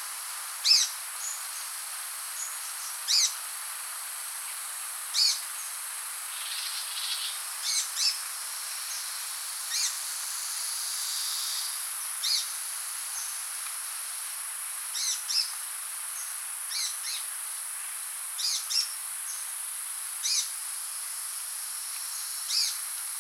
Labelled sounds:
Plain Sunbird (Anthreptes simplex)
- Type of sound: begging call